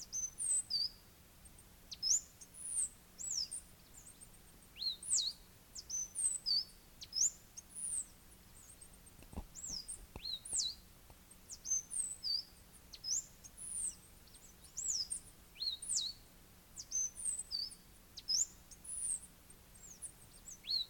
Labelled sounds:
Grey-browed Brushfinch (Arremon assimilis)